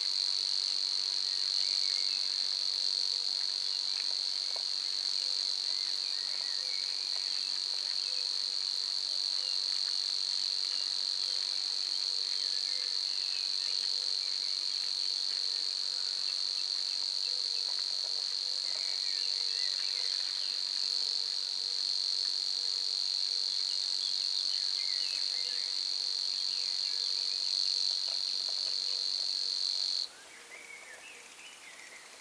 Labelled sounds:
Savi's Warbler (Locustella luscinioides)